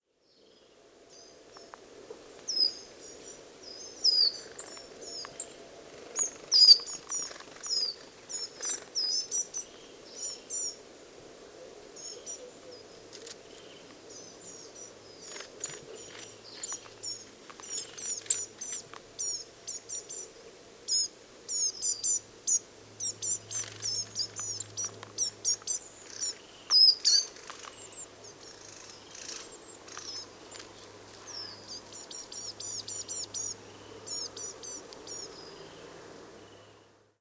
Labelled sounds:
Coal Tit (Periparus ater)
- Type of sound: call
- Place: Coll de Pal, Bagà, Catalunya, Spain
- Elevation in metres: 1900
- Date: 2019-12-08 10:00